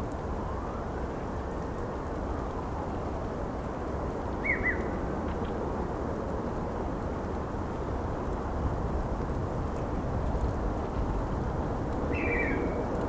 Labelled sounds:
Song Thrush (Turdus philomelos)
- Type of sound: song